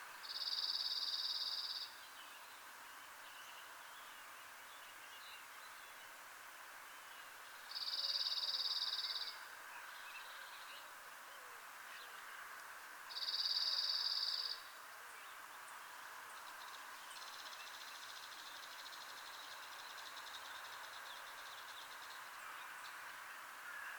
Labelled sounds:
Cirl Bunting (Emberiza cirlus)
- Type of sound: call, song
- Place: Parc ecologique Izadia (near Anglet), Pyrénées-Atlantiques, Nouvelle-Aquitaine, France
- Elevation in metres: 0
- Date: 2019-04-13 07:30
- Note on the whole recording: Tascam DR05 and Wildtronics parabole. First the song, and at the end 0:39 calls during a mating. With slamming of the wings from a Common Wood Pigeon